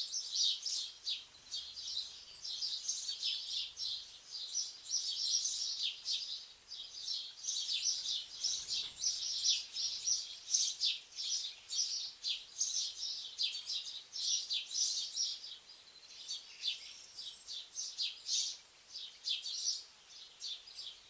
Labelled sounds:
House Sparrow (Passer domesticus)